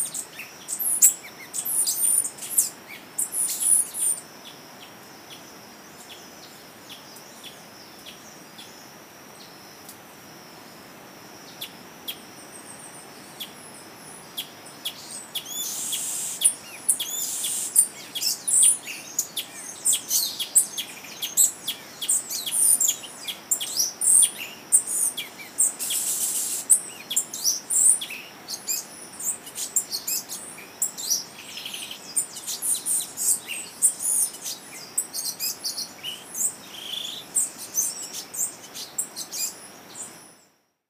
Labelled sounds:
Violaceous Euphonia (Euphonia violacea)
- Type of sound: song